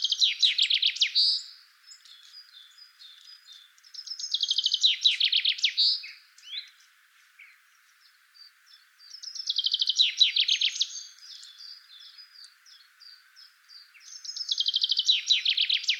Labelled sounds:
Common Chaffinch (Fringilla coelebs)
- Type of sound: song